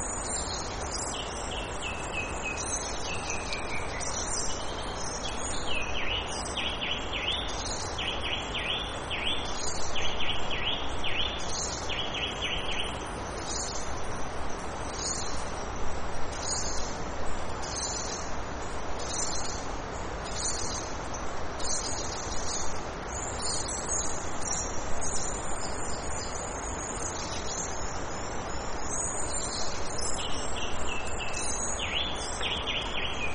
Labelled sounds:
Ochre-breasted Tanager (Chlorothraupis stolzmanni)